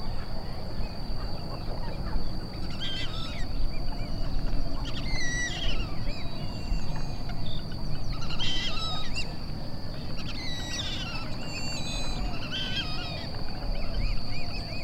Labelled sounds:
West Indian Whistling Duck (Dendrocygna arborea)
- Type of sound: call